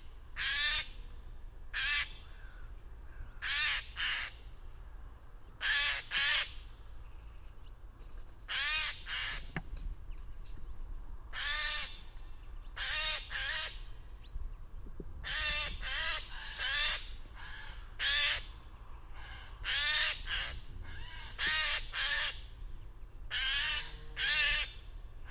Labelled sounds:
Eurasian Jay (Garrulus glandarius)
- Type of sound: call